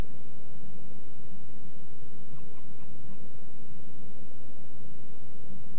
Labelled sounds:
Short-eared Owl (Asio flammeus)
- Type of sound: nocturnal flight call
- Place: Tacumshane, Wexford, County Wexford, Ireland
- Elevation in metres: 0
- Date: 2021-12-18 00:00